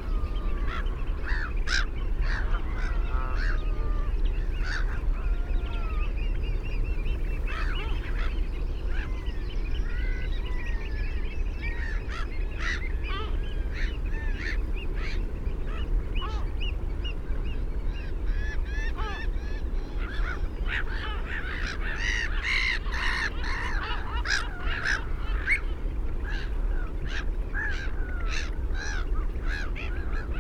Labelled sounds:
Black-headed Gull (Chroicocephalus ridibundus)